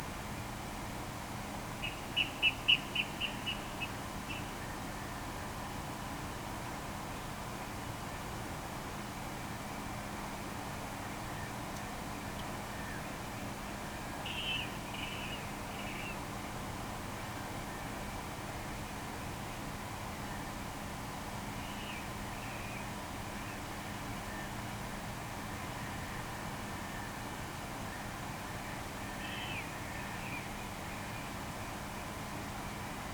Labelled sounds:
Water Rail (Rallus aquaticus)
- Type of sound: nocturnal flight call
- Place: Skanörs södra stadspark, Vellinge Municipality, Skåne län, Sweden
- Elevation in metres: 0
- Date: 2021-05-03 23:03